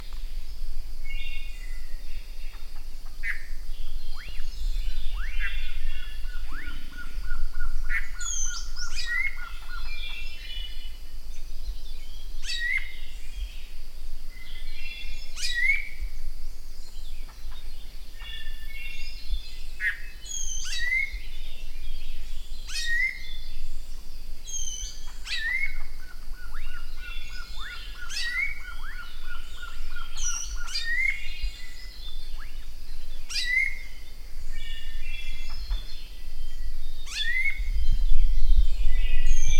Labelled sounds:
White-throated Thrush (Turdus assimilis)
- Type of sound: call
- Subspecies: leucauchen
- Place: Laguna de Montebello, La Trinitaria, Chiapas, Mexico
- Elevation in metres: 1600
- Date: 2007-06-15 07:00